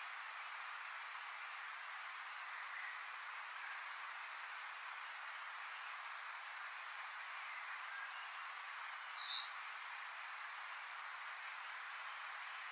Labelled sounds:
Common Chaffinch (Fringilla coelebs)
- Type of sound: call